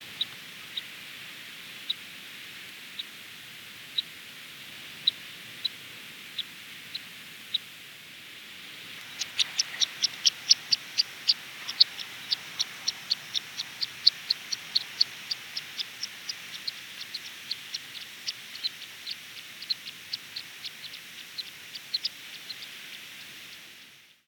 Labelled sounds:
Red-capped Plover (Charadrius ruficapillus)
- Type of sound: call
- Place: Comerong Island, Shoalhaven City Council, New South Wales, Australia
- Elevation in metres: 0
- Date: 2017-12-11 11:30
- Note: Several birds calling. Two take flight toward the end of the recording